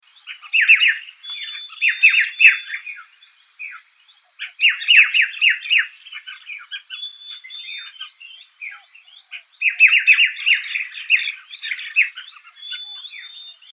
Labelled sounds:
Masked Laughingthrush (Pterorhinus perspicillatus)
- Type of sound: call?
- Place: Bach Ma National Park, Vietnam
- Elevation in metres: 1000
- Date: 2010-03-16